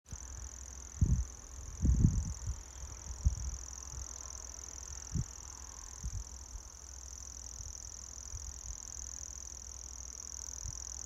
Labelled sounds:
Common Grasshopper Warbler (Locustella naevia)
- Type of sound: song
- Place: Luleå Municipality, Norrbotten County, Sweden
- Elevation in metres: 0
- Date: 2022-06-16 21:10